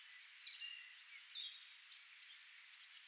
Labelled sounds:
Short-toed Treecreeper (Certhia brachydactyla)
- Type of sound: song
- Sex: male
- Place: Ambazac, Haute-Vienne, Nouvelle-Aquitaine, France
- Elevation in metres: 380
- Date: 2021-04-23 19:00